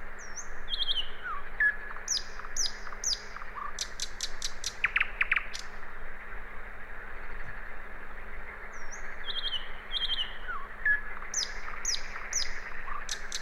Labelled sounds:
Thrush Nightingale (Luscinia luscinia)
- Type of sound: song